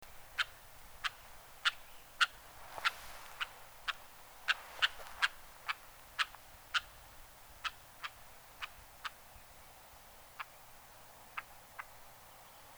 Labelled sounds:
European Nightjar (Caprimulgus europaeus)
- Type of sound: alarm call
- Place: Espoo, Helsinki, Uusimaa, Finland
- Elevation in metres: 70
- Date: 2017-07-08 02:30
- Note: Alarming because of my presence, from ground